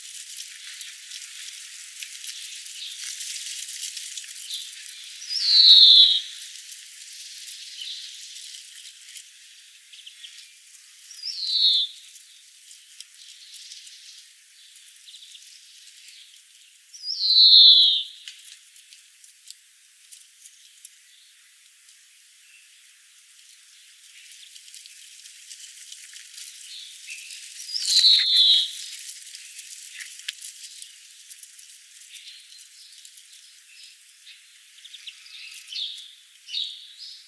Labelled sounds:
European Greenfinch (Chloris chloris)
- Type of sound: song